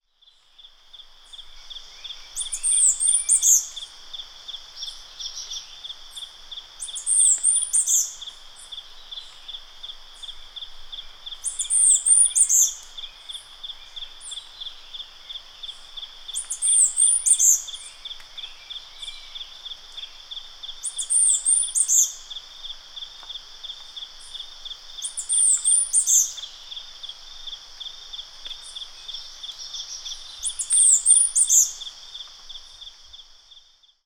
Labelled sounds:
Black-headed Brushfinch (Arremon atricapillus)
- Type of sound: song
- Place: Montezuma Peak Road, Pueblo Rico, Risaralda, W Andes - Tatama National Park, Colombia
- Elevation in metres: 1300